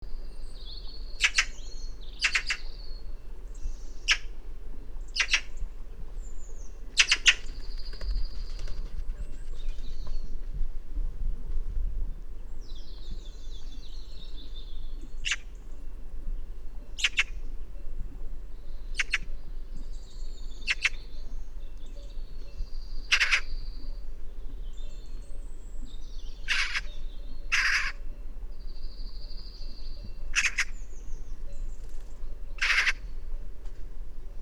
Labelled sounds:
Eurasian Magpie (Pica pica)
- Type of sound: alarm call
- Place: Val-Maravel, Drome, Rhone-Alpes, France
- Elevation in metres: 1100
- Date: 2013-11-01 10:00